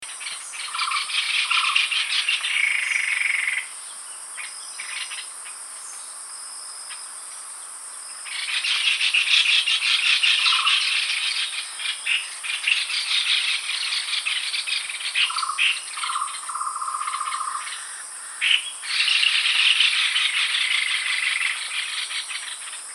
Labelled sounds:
White-bibbed Babbler (Stachyris thoracica)
- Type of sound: call
- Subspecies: thoracica
- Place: Gede Pangrango National Park, West Java Province, Java, Indonesia
- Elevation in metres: 1700
- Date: 2016-07-19 08:36